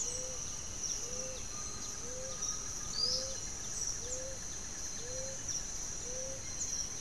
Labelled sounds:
Great Antshrike (Taraba major)
- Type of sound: song
- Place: Fazenda São Miguel, Itajá, Goiás, Brazil
- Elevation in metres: 550
- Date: 2024-01-20 6:04
- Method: in the hand